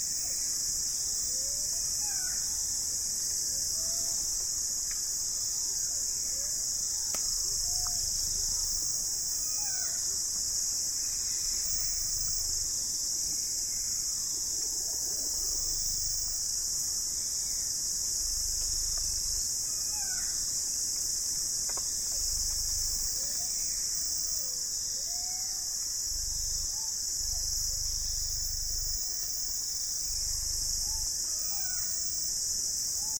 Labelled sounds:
Blue-backed Parrot (Tanygnathus sumatranus)
- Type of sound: call